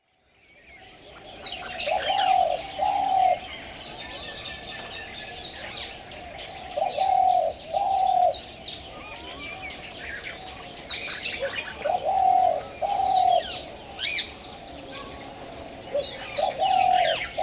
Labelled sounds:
Spotted Dove (Spilopelia chinensis)
- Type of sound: call
- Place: Yala National Park, Buttuwa, Southern Province., Sri Lanka
- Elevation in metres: 10
- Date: 2014-05-29 08:30